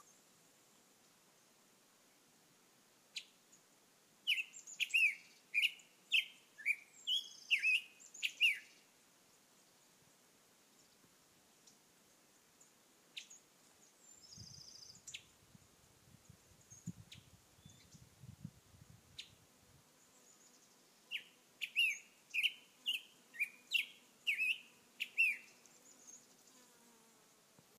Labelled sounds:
Hepatic Tanager (Piranga hepatica)
- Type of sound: call, song
- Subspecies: hepatica
- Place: Temporal Gulch, Santa Cruz County, Arizona, United States
- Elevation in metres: 1400
- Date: 2017-04-15 10:30
- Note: Male Hepatic Tanager in full song, interspersed with diagnostic "tcherk!" calls